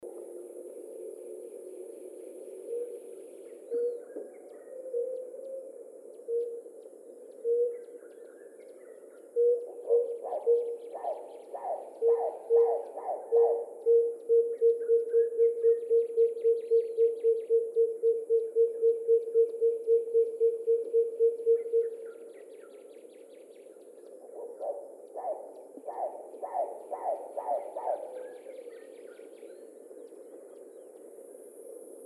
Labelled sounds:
Tambourine Dove (Turtur tympanistria)
- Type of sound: song
- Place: Taita Hills, Ngangao Forest, Kenya
- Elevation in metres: 1800
- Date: 2018-12-02 06:03